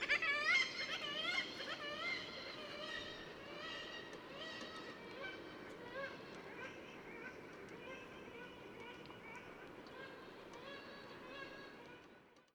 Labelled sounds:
Black-legged Kittiwake (Rissa tridactyla)
- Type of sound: call